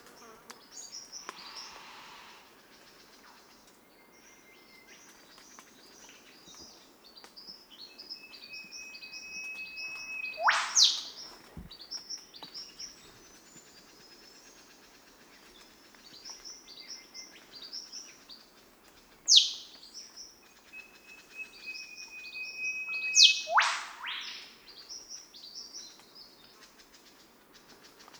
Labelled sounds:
Rufous Scrubbird (Atrichornis rufescens)
- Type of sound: song